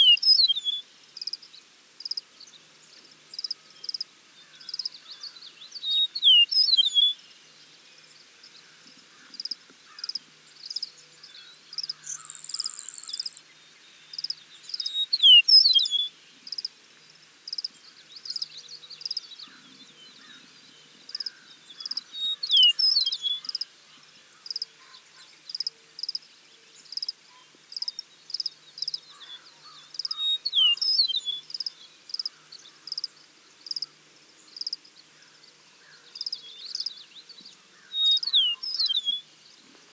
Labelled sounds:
Eastern Meadowlark (Sturnella magna)
- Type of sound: song